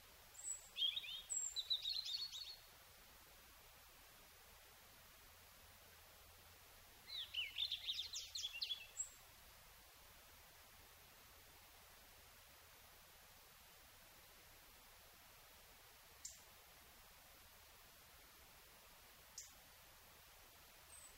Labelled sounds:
European Robin (Erithacus rubecula)
- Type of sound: song